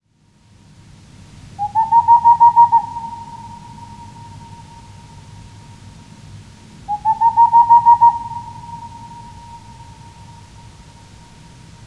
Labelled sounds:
Boreal Owl (Aegolius funereus)
- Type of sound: call, song
- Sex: female, male
- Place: SPA Puszcza nad Gwdą, Gmina Jastrowie (near Jastrowie), Złotów County, Greater Poland Voivodeship, Poland
- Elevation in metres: 110
- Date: 2023-05-08 02:05
- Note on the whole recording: Same male as XC802494, female at 00:13 appeared near the nest-hole (again at 00:33), then very excited male jump into the hole. Pine forest with group of old pines left on clear-cut